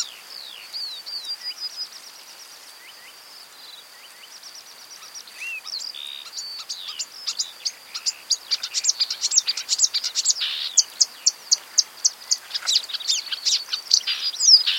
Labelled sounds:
Marsh Warbler (Acrocephalus palustris)
- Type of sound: song